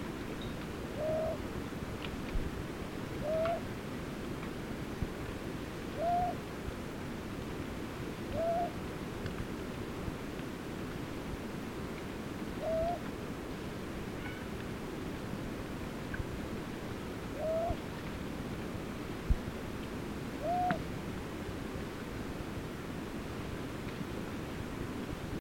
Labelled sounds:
Rufous-banded Owl (Strix albitarsis)
- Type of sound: single hoots